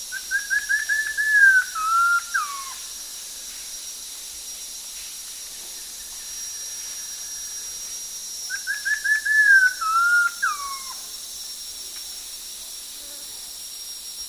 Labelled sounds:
Black-throated Wren-Babbler (Turdinus atrigularis)